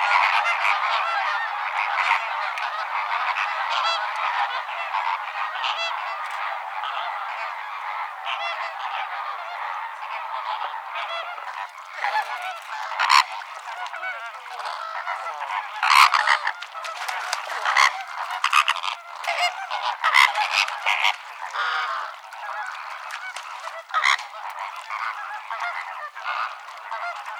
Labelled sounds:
Greater Flamingo (Phoenicopterus roseus)